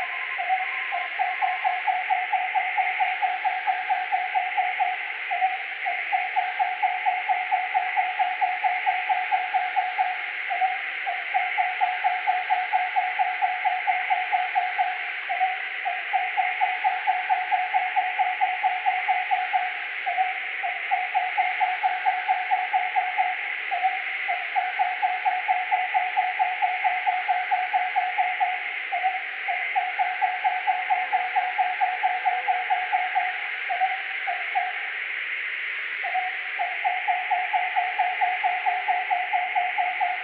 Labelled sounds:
Mountain Barbet (Psilopogon monticola)
- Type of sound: song